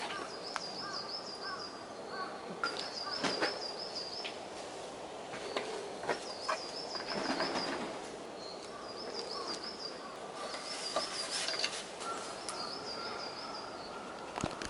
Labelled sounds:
Coal Tit (Periparus ater)
- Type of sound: song
- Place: Morioka Zoological Park ZOOMO, Morioka City, Iwate Prefecture, Japan
- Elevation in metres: 260
- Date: 2021-10-03 07:14